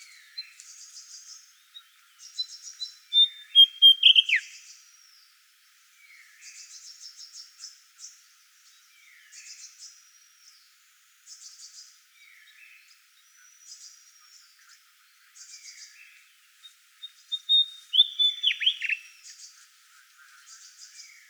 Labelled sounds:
Grey-bellied Tesia (Tesia cyaniventer)
- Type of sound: song